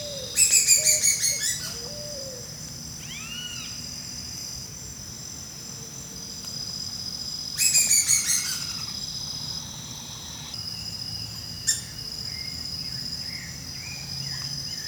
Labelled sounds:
Sepia-capped Flycatcher (Leptopogon amaurocephalus)
- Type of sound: call, song
- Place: Campo Mourão, Paraná, Brazil
- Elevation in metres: 650
- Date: 2015-12-22 07:00